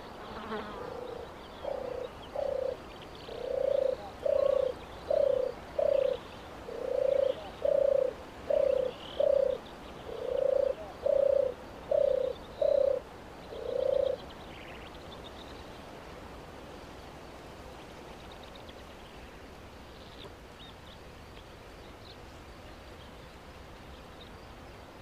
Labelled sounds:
European Turtle Dove (Streptopelia turtur)
- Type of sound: song